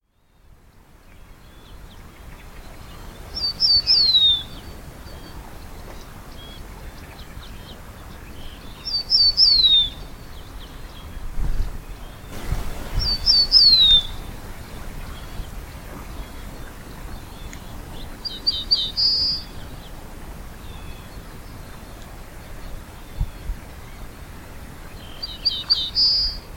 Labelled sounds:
Cretzschmar's Bunting (Emberiza caesia)
- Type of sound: song
- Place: Topluca, Mut, Mersin, Turkey
- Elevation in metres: 600
- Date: 2015-05-17 07:30